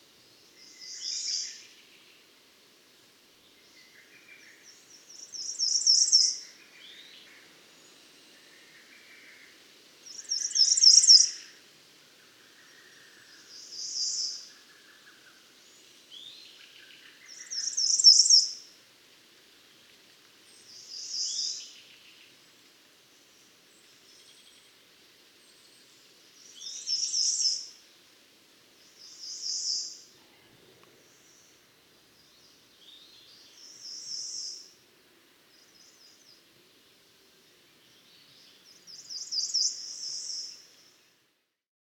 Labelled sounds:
Ijima's Leaf Warbler (Phylloscopus ijimae)
- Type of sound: song